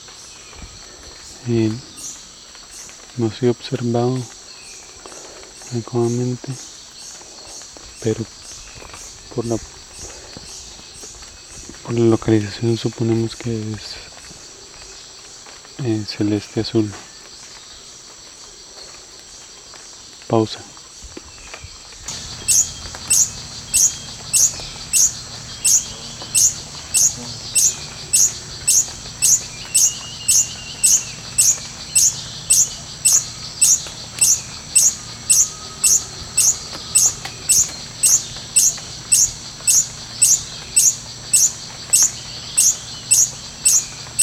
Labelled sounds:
Long-billed Hermit (Phaethornis longirostris)